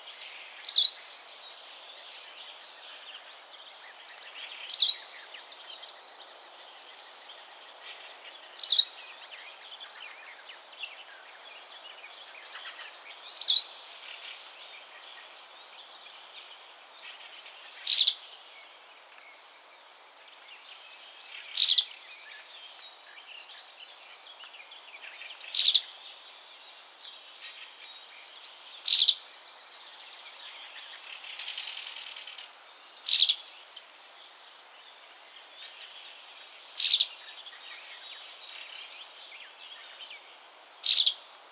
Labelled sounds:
White Wagtail (Motacilla alba)
- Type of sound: song